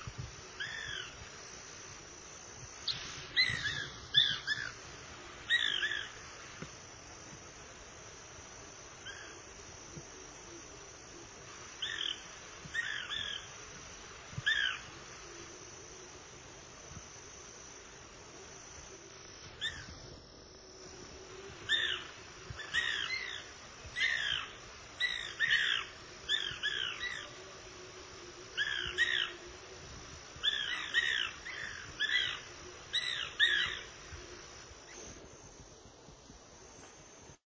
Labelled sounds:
White Woodpecker (Melanerpes candidus)
- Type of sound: call